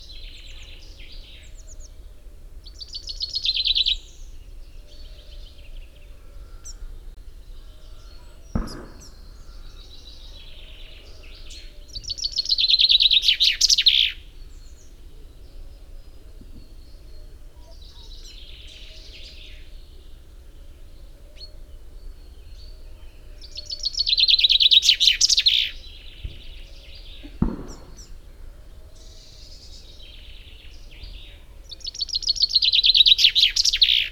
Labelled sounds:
Common Chaffinch (Fringilla coelebs)
- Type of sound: song
- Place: Ryedale District (near West Lutton), North Yorkshire, England, United Kingdom
- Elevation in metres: 100
- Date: 2012-02-26 08:12